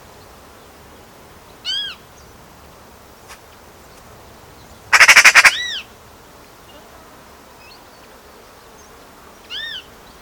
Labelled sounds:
Eurasian Magpie (Pica pica)
- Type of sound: call